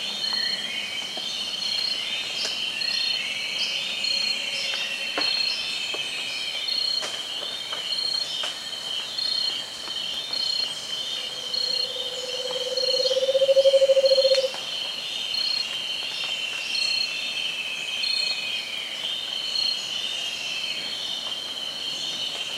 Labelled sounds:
Scaled Antpitta (Grallaria guatimalensis)
- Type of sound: song